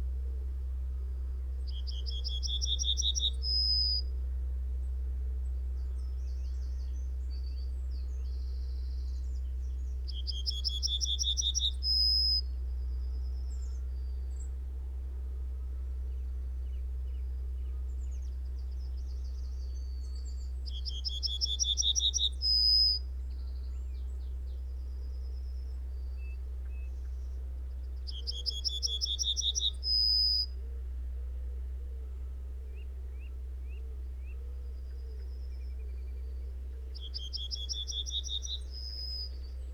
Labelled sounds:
Yellowhammer (Emberiza citrinella)
- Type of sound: song